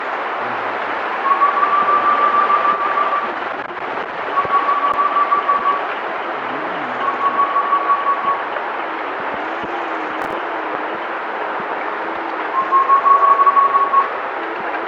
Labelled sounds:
White-spotted Flufftail (Sarothrura pulchra)
- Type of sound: call
- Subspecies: pulchra
- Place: Kakum National Park, Ghana
- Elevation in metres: 150
- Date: 2012-03-09 17:18